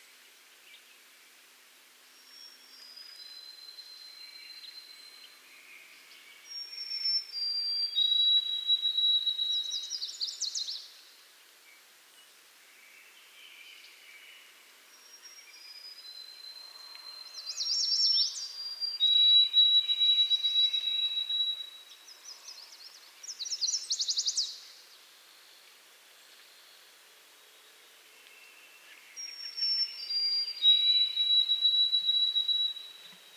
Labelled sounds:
White-throated Sparrow (Zonotrichia albicollis)
- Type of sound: song